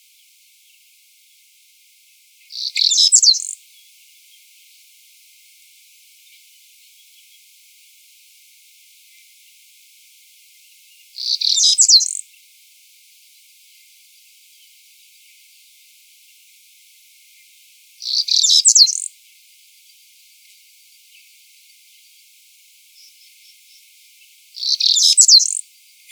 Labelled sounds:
Cinnamon-breasted Bunting (Emberiza tahapisi)
- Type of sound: song
- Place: Klerksdorp, Southern DC, North West, South Africa
- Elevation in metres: 1500
- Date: 2019-02-05 09:00